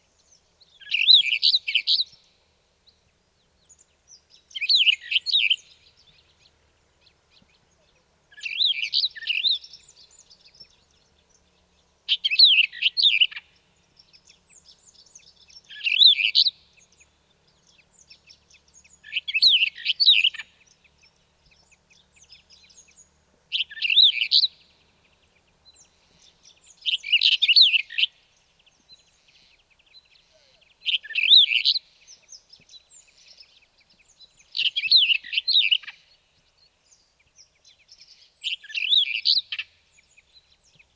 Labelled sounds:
Black Wheatear (Oenanthe leucura)
- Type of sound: song
- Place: Toubkal National Park, Al Haouz, Marrakech-Tensift-Al Haouz, Morocco
- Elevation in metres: 2100
- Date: 2014-03-12 07:30